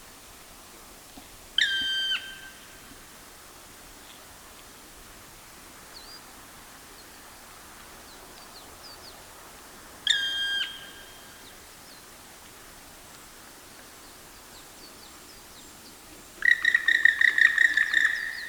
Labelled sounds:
Black Woodpecker (Dryocopus martius)